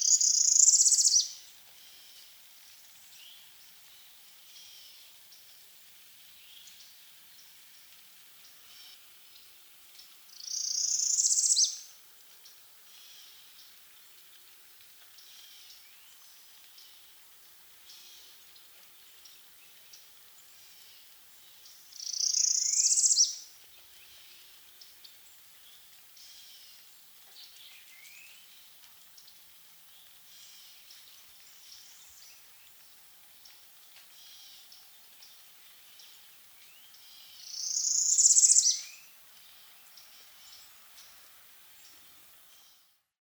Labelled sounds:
Northern Parula (Setophaga americana)
- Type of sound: song